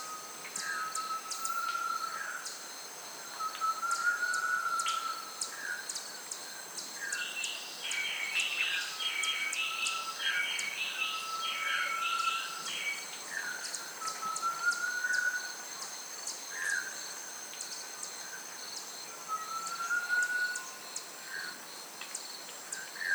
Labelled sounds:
Thicket Antpitta (Hylopezus dives)
- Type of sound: song